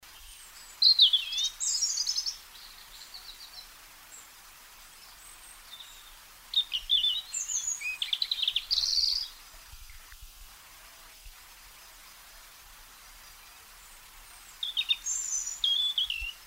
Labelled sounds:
European Robin (Erithacus rubecula)
- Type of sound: song
- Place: Ervedal, Avis, Portalegre, Portugal
- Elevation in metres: 200
- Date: 2015-10-09